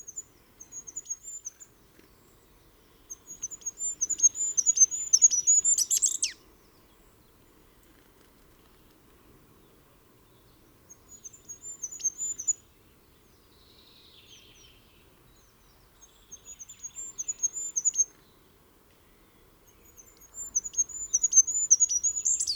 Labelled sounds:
Goldcrest (Regulus regulus)
- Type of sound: song